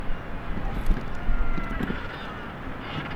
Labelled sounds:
Light-mantled Albatross (Phoebetria palpebrata)
- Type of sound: call, song
- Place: Sourcil Noir, France
- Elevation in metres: 60
- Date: 2022-12-12 10:00